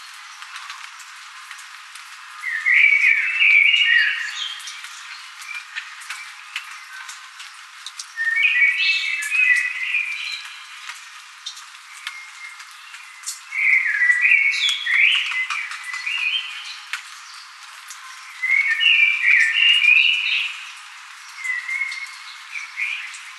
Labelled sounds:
Common Blackbird (Turdus merula)
- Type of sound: song